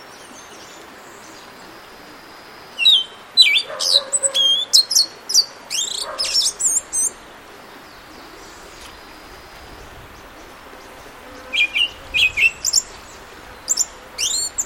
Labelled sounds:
Pale-eyed Thrush (Turdus leucops)
- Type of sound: song